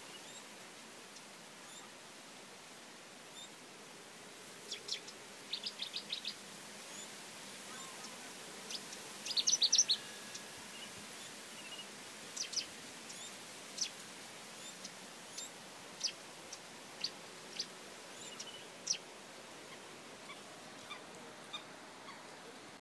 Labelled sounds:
Cetti's Warbler (Cettia cetti)